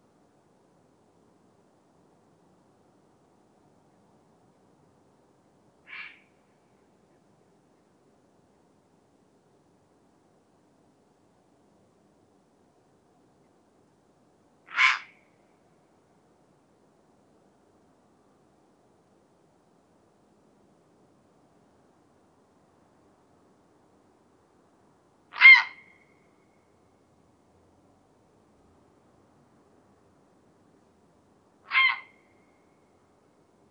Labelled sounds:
Grey Heron (Ardea cinerea)
- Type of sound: flight call